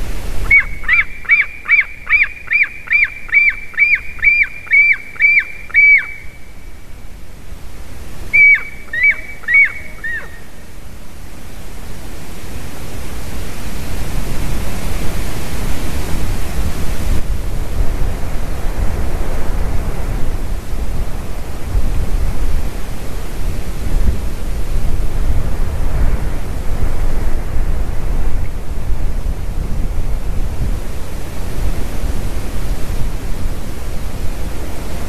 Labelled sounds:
White-tailed Eagle (Haliaeetus albicilla)